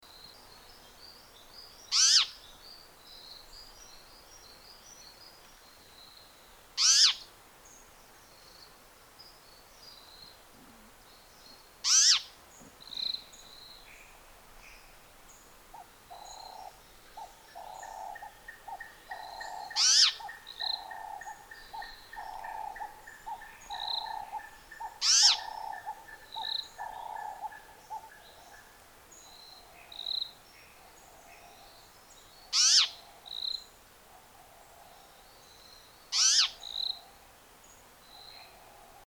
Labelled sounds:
Bushveld Pipit (Anthus caffer)
- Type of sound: call
- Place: Kasanka National Park, Zambia
- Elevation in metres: 1200
- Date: 2023-04-11 08:00
- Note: Strong response to PB; calls from perched bird but heard similar calls in flight